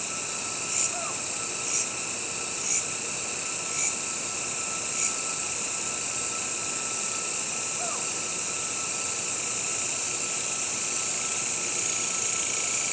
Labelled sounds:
Collared Scops Owl (Otus lettia)
- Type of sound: song
- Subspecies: glabripes
- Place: Taiwan, Tainan City
- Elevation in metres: 50
- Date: 2019-09-13 19:36